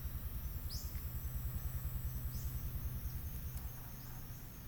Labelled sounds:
Long-billed Hermit (Phaethornis longirostris)
- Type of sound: call
- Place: Pipeline Road, Soberania National Park, Panama
- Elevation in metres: 70
- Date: 2017-03-23 10:17
- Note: Hermit zipped past, calling (0:00, 0:02, 0:04) as it went. This is a typical detection for this species in this area